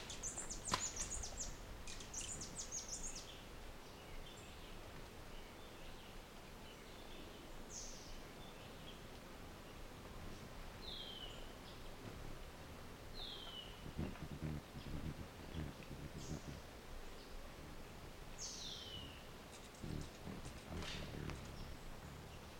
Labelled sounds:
Tyrian Metaltail (Metallura tyrianthina)
- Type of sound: call, song
- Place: Villa de Leyva, Boyacá, Colombia
- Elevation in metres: 2660
- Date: 2003-10-09